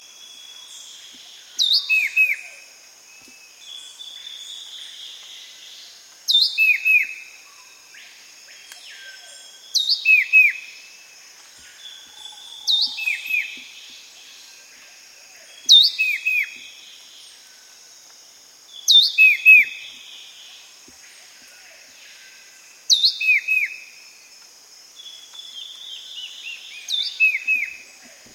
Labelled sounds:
White-breasted Wood Wren (Henicorhina leucosticta)
- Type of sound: song
- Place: 'piste Armontabo', piste de Saut Maripa, Saint-Georges, French Guiana
- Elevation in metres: 90
- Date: 2019-01-27 08:30